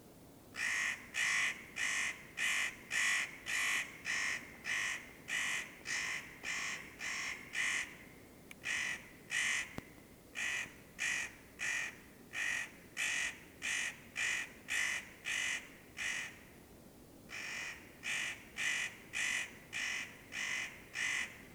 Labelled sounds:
Spotted Nutcracker (Nucifraga caryocatactes)
- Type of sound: call